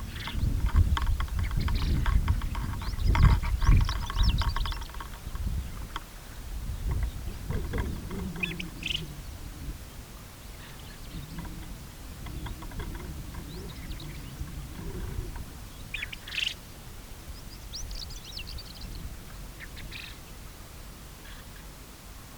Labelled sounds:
Japanese Quail (Coturnix japonica)
- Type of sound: song